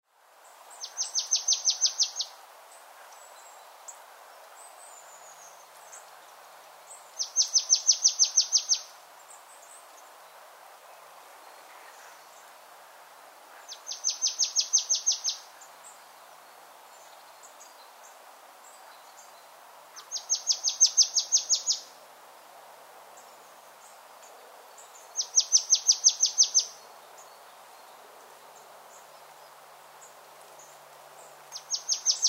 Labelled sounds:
Marsh Tit (Poecile palustris)
- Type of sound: song
- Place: Vogelbos Z, Meijendel, Wassenaar, ZH, Netherlands
- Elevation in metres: 4
- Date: 2012-01-10 10:35
- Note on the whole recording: Two song variations. A song period of at least 20 minutes ended with conflict with an intruder. That part I seperated in XC92722. I also kept it here to keep the event compleet. [52.126, 4.328]